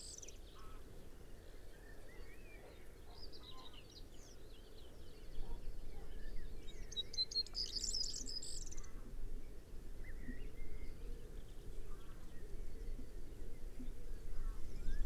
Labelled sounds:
Corn Bunting (Emberiza calandra)
- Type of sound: song